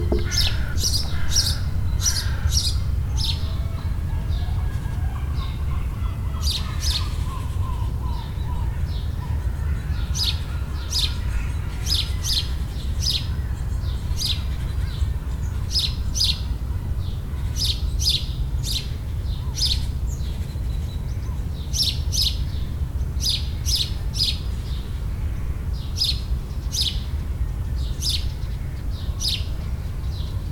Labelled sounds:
House Sparrow (Passer domesticus)
- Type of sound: song
- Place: İstanbul, Büyükada, Turkey
- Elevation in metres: 120
- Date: 2013-07-08 14:10
- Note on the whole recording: The hillside where the recording was made overlooks to the sea where numerous passager boats, ferries etc run across. There is slight noise on the background